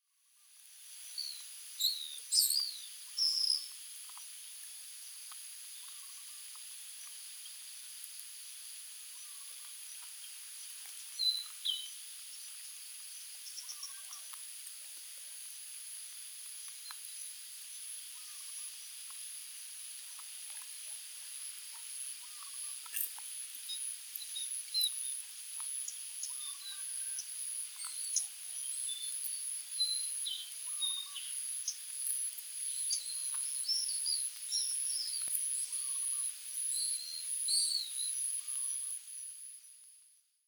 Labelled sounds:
Pacific Swift (Apus pacificus)
- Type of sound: flight call
- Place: Nong Khamsen wetland, Vientiane Prefecture, Laos
- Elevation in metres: 170
- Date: 2022-05-20 08:00
- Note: Several calls by a few birds in aerial chases, part of a larger flock on spring migration